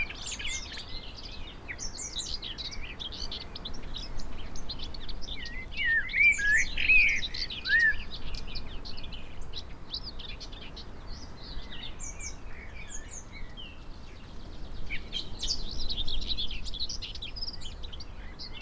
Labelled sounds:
Common Blackbird (Turdus merula)
- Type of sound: alarm call, begging call, call, song
- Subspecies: merula
- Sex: male
- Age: adult, nestling
- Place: Ryedale District (near Helperthorpe), North Yorkshire, England, United Kingdom
- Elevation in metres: 80
- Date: 2023-05-12 07:05
- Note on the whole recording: Blackbird song ... call ... soundscape ... unattended time edited extended recording ... background noise